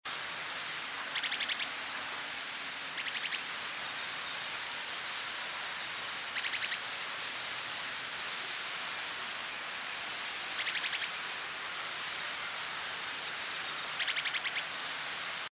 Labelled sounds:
Spix's Spinetail (Synallaxis spixi)
- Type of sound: call
- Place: Cimento Rio Branco, Rio Branco do Sul, Paraná, Brazil
- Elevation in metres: 1020
- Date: 1995-02-21 6:45
- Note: DCB 065-17B